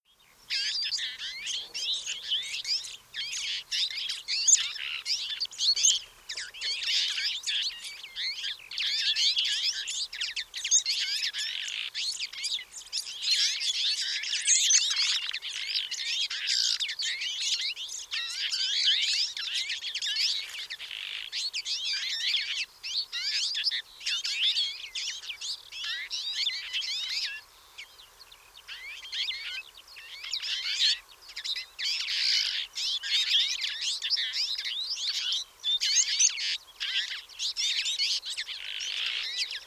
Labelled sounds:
Twite (Linaria flavirostris)
- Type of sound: song
- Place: Östhammar, Uppsala län, Sweden
- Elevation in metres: 10
- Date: 2017-04-15 12:30